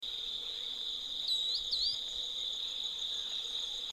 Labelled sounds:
Mishana Tyrannulet (Zimmerius villarejoi)
- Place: Quebrada Upaquihua (Tarapoto) San Martin, Peru
- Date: 2009-07-07 6:30